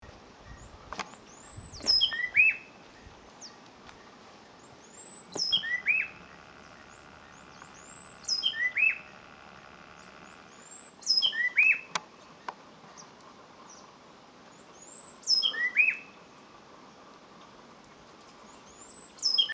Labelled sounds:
Grey-breasted Wood Wren (Henicorhina leucophrys)
- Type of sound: song
- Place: Vereda La Linea, Apia, Risaralda, Colombia
- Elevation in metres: 2100
- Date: 2012-12-21 09:30